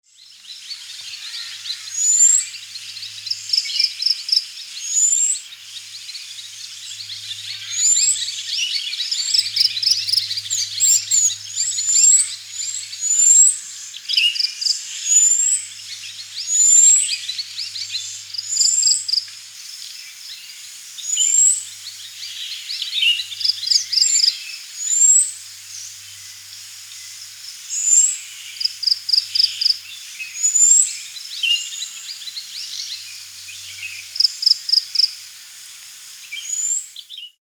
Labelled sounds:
Small Minivet (Pericrocotus cinnamomeus)
- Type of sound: song
- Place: Chiriya Tappu, South Andaman, India
- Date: 2004-12-29